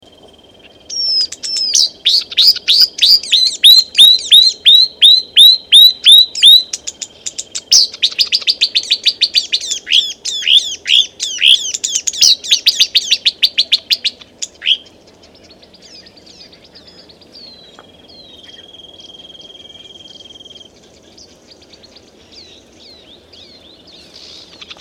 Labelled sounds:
Red-faced Cisticola (Cisticola erythrops)
- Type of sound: song
- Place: Kruger Park, Ehlanzeni, Mpumalanga, South Africa
- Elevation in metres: 320
- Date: 2019-07-10 07:30
- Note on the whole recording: Crickets call in background